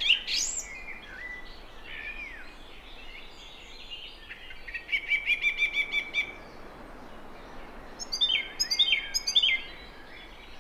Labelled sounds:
Song Thrush (Turdus philomelos)
- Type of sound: song